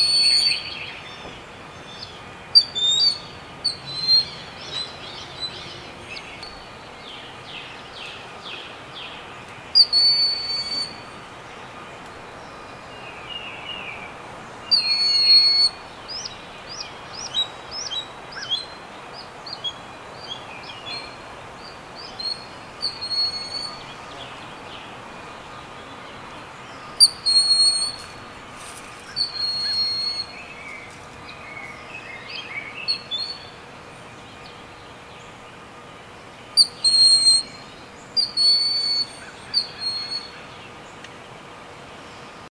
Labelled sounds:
Broad-winged Hawk (Buteo platypterus)
- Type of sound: call